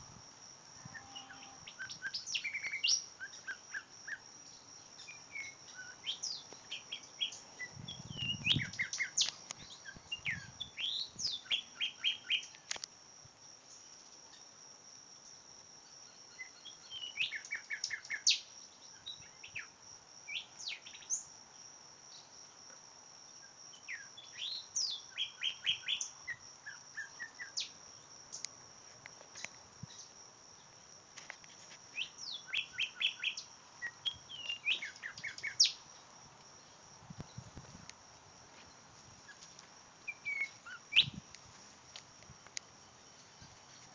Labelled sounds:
Sinaloa Wren (Thryophilus sinaloa)